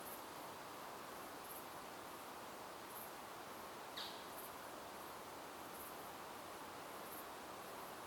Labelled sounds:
Boreal Owl (Aegolius funereus)
- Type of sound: alarm call
- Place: Gmina Brenna (near Brenna), Cieszyn County, Silesian Voivodeship, Poland
- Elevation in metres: 900
- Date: 2023-09-23 20:30